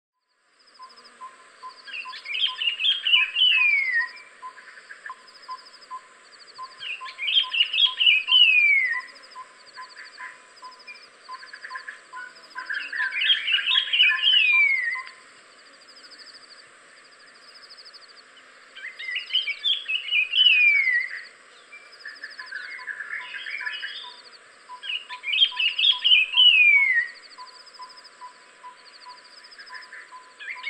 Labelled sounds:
Honeyguide Greenbul (Baeopogon indicator)
- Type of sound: song
- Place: Kalwelwa area, Mwinilunga, North-Western province, Zambia
- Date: 2019-09-20 16:30